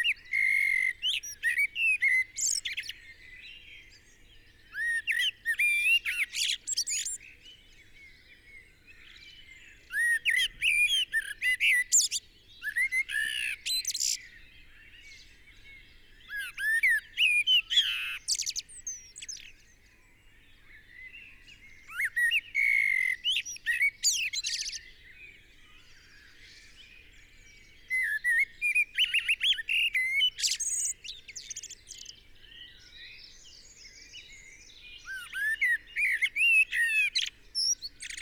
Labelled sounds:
Common Blackbird (Turdus merula)
- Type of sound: song